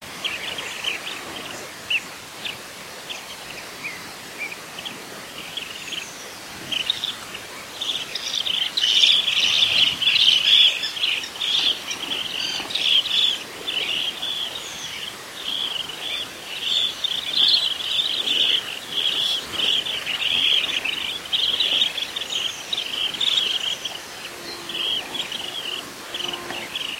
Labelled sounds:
Curlew Sandpiper (Calidris ferruginea)
- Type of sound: call
- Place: Mietoistenlahti, Mynämäki, Southwest Finland, Finland
- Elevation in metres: 0
- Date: 2014-07-08 07:00